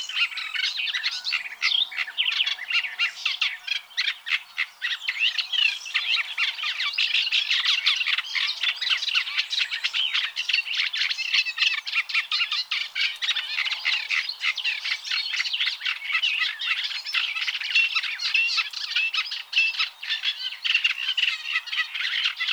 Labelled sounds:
Eurasian Reed Warbler (Acrocephalus scirpaceus)
- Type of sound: song